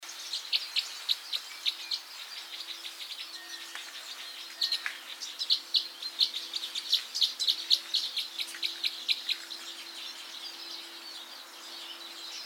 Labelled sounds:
Red Crossbill (Loxia curvirostra)
- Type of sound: call
- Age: adult
- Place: El Barco de Ávila - Piedrahíta (Alto Tormes y Valle del Corneja) (near Hoyos del Espino), Ávila, Castile and León, Spain
- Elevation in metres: 1400
- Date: 2022-04-04 17:16
- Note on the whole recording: small flock of crossbills feeding on wall bricks